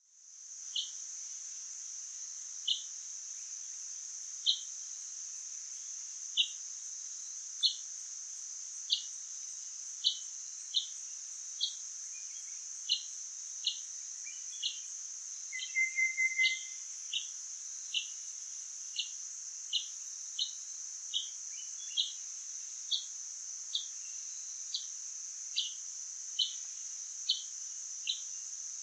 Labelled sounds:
Grey-crowned Warbler (Phylloscopus tephrocephalus)
- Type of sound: call
- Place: Pha Ngern valley and viewpoint, Vang Vieng, Vientiane Province, Laos
- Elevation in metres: 500
- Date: 2021-02-27 09:00
- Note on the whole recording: Single bird calling while feeding at 2-3m height in tangles on edge of teak plantation. ID based on call. Same as XC625378